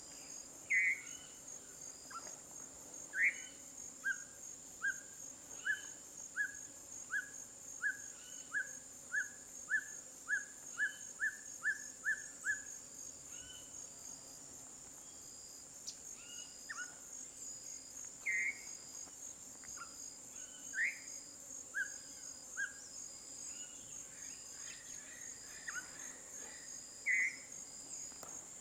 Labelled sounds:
Black-striped Sparrow (Arremonops conirostris)
- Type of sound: song
- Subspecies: striaticeps
- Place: Refugio Bartola, El Castillo, Departamento de Río San Juan, Nicaragua
- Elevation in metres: 70
- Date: 2017-03-11 07:30
- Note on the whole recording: Recording spliced